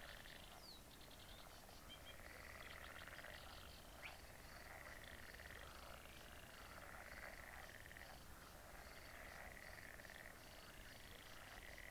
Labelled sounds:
Baillon's Crake (Zapornia pusilla)
- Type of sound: song